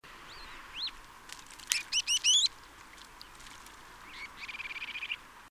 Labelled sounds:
Dunlin (Calidris alpina)
- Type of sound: call
- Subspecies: alpina
- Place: Gmina Stegna, Nowy Dwór Gdański County, Pomeranian Voivodeship, Poland
- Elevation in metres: 0
- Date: 2015-09-20 14:00
- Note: Social calls - highest level of aggression - fighting and trig to drown competitor down by standing on him with the legs and wing biting... And regular call of aggression in 0:03.930